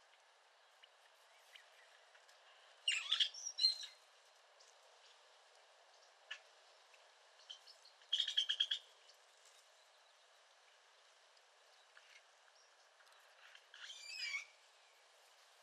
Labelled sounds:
Great-tailed Grackle (Quiscalus mexicanus)